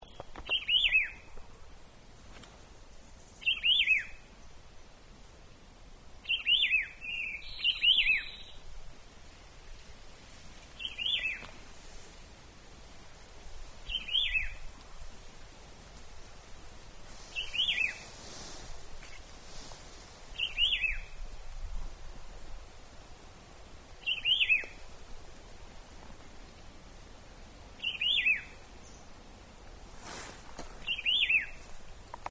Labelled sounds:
Striped Laughingthrush (Trochalopteron virgatum)
- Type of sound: song
- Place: Mount Victoria, Myanmar
- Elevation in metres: 2000
- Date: 2011-01-18 10:00